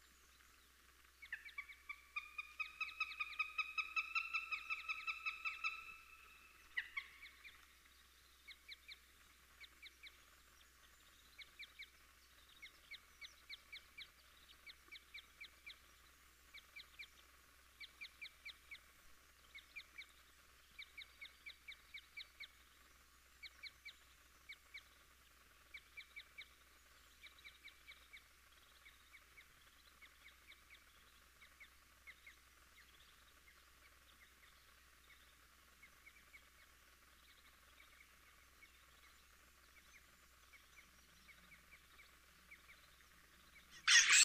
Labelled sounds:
Red Crossbill (Loxia curvirostra)
- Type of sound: call